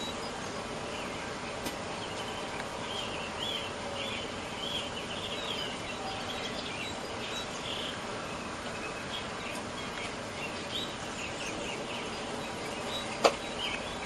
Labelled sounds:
Song Thrush (Turdus philomelos)
- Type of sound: song